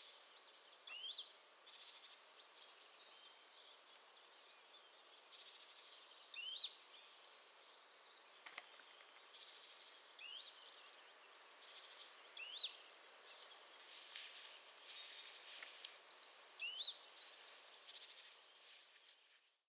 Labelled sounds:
Western Bonelli's Warbler (Phylloscopus bonelli)
- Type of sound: call